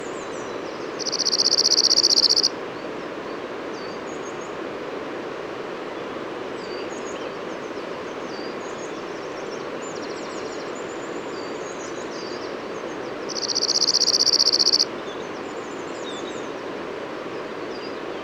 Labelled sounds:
Cirl Bunting (Emberiza cirlus)
- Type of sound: song
- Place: Vivario, Haute-Corse, Corsica, France
- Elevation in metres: 1100
- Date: 2014-04-25 08:00
- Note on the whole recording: This is likely the same bird (at least singing from exactly the same spot but ~ 20 minutes later) as recording XC396195 which shows a different song type. Running water in background